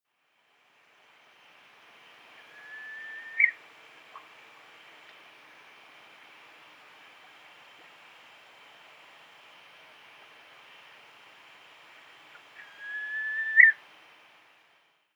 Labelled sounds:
Western Barn Owl (Tyto alba)
- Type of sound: aberrant, flight call
- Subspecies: alba
- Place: Área Metropolitana de Sevilla (near Isla Mayor), Sevilla, Andalucía, Spain
- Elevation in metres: 0
- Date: 2018-08-04 00:55
- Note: a pure, almost Curlew-like call